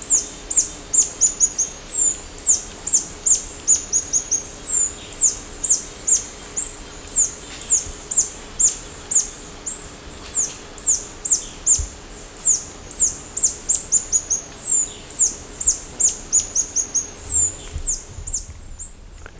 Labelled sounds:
Reddish Hermit (Phaethornis ruber)
- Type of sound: call